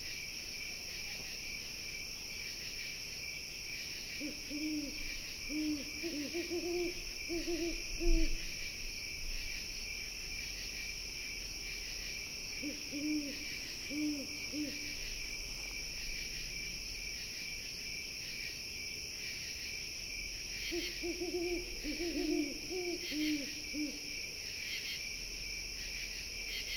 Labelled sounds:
Great Horned Owl (Bubo virginianus)
- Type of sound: call